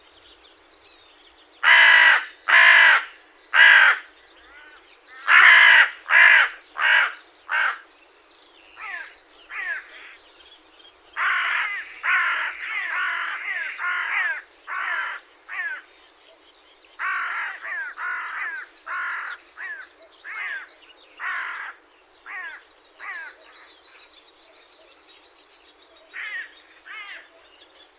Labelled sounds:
Hooded Crow (Corvus cornix)